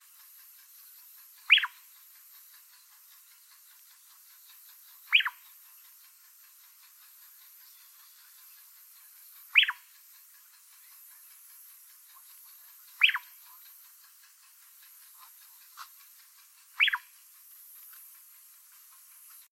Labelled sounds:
Crimson-breasted Shrike (Laniarius atrococcineus)
- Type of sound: call
- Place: Zaagkuildrift road to Kgomo-Kgomo, Gauteng, South Africa
- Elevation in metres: 1000
- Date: 2015-12-11 19:00
- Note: Bird seen calling from a tree on a hot summer's evening on a farm